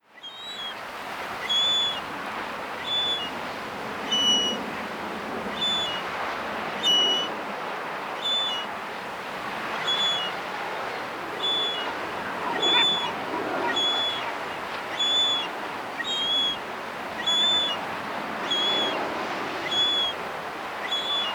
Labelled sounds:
Yellow-legged Gull (Larus michahellis)
- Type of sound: begging call, call
- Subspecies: michahellis
- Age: juvenile
- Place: Marseille, Bouches-du-Rhône, Provence-Alpes-Côte d'Azur, France
- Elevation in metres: 40
- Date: 2015-07-13 21:00
- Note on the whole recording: Flying fledgeling calling from the ground. High-pass filter (1000Hz, 6dB)